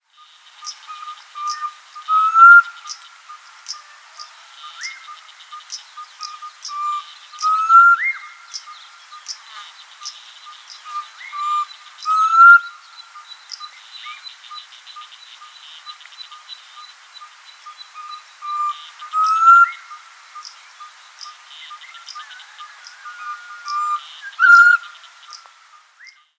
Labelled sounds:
Black Cuckoo (Cuculus clamosus)
- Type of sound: song
- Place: Southwell, near Port Alfred, Eastern Cape, South Africa
- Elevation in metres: 260
- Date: 2017-12-16 08:25
- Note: Calling from exposed perch, then flying off